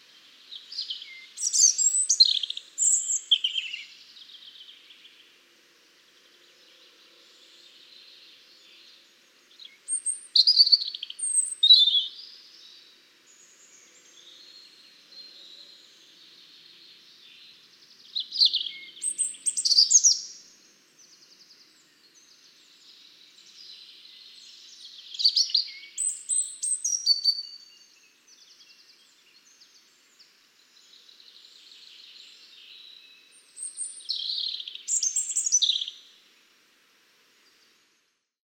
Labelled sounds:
European Robin (Erithacus rubecula)
- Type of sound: song